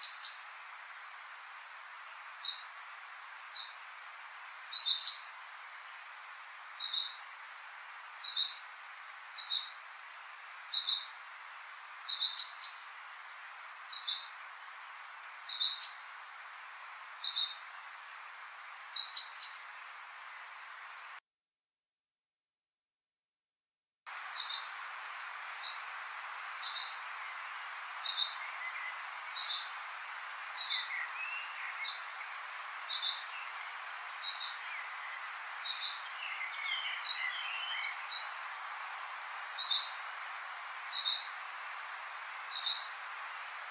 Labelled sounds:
Common Chaffinch (Fringilla coelebs)
- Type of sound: call